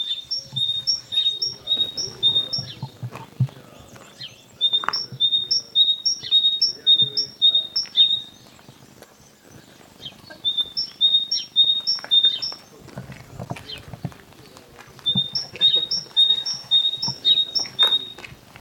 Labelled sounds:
Great Tit (Parus major)
- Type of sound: song
- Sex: male
- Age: adult
- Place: Creys-Mépieu, Isère, Auvergne-Rhône-Alpes, France
- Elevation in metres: 260
- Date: 2021-03-19 08:00